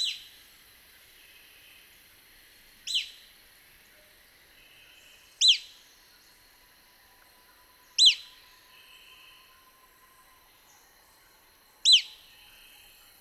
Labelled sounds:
Yellow-throated Spadebill (Platyrinchus flavigularis)